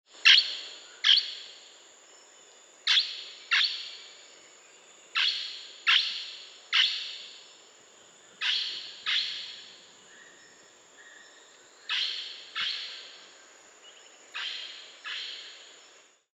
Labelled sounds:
Blue-headed Parrot (Pionus menstruus)
- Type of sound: call
- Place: Mozeskreek area, W Suriname, Suriname
- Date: 2014-03-13 08:15